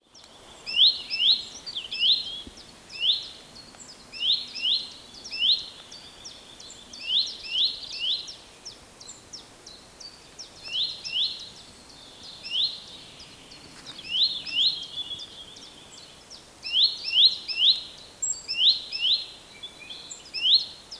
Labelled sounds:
Great Tit (Parus major)
- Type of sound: call
- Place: Arrondissement de Poitiers (near Quinçay), Vienne, Nouvelle-Aquitaine, France
- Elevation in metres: 140
- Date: 2023-04-05 12:00